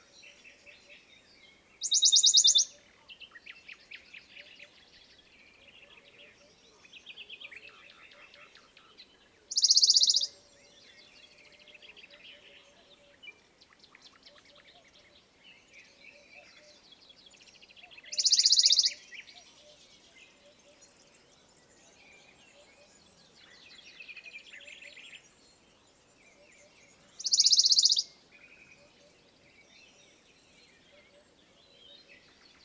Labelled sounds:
Western Bonelli's Warbler (Phylloscopus bonelli)
- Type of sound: song